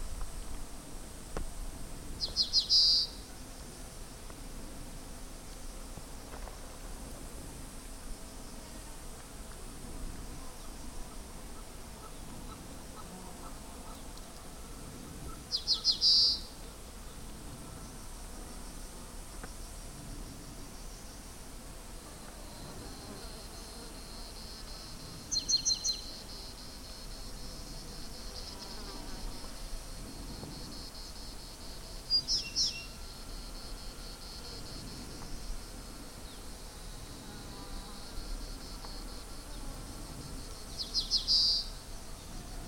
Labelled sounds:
Cretzschmar's Bunting (Emberiza caesia)
- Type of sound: song